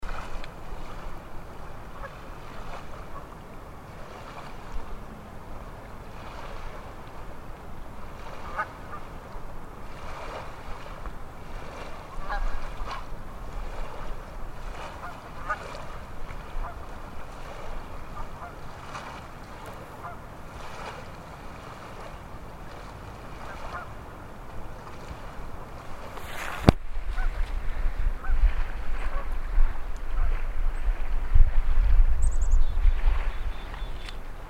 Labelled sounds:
Canada Goose (Branta canadensis)
- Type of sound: alarm call, call, flight call
- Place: Croton Point Park, Croton-on-Hudson, Westchester County, New York, United States
- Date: 2012-12-23 17:00
- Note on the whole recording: Flock of about 200 birds. Feeding at first. Some good individual honks and soft calls, along with agitated honks and calls while fllushing, one time because of me, another time because of two dogs. Also wing noise